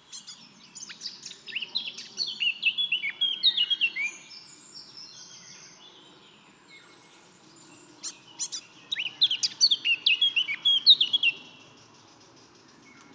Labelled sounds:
Eurasian Blackcap (Sylvia atricapilla)
- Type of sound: song